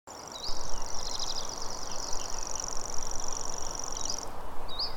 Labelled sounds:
Common Grasshopper Warbler (Locustella naevia)
- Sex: male
- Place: Sollentuna, Sollentuna Municipality, Stockholms län, Sweden
- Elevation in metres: 20
- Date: 2021-05-15 12:50